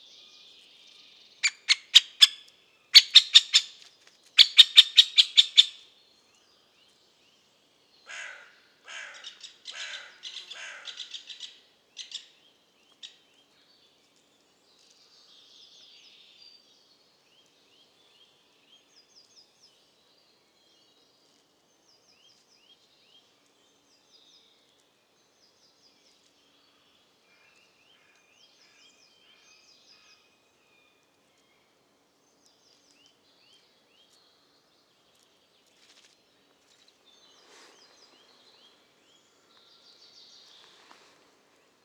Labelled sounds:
Middle Spotted Woodpecker (Dendrocoptes medius)
- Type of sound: alarm call, call, flight call, wing beats
- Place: Ville-d'Avray, Hauts-de-Seine, Île-de-France, France
- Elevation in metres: 130
- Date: 2020-03-28 10:00